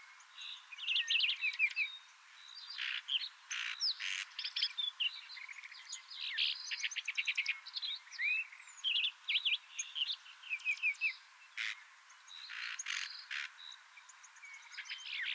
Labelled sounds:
Lark Sparrow (Chondestes grammacus)
- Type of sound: song